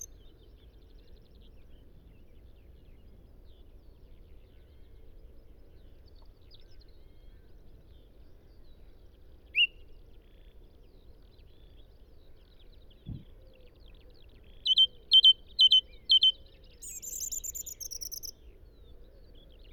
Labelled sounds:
Song Thrush (Turdus philomelos)
- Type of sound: song